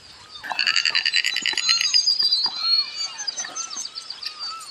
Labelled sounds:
Snail Kite (Rostrhamus sociabilis)
- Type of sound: flight call, song
- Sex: male
- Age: adult
- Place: Mostardas, Rio Grande do Sul, Brazil
- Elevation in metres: 10
- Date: 2021-11-09 7:17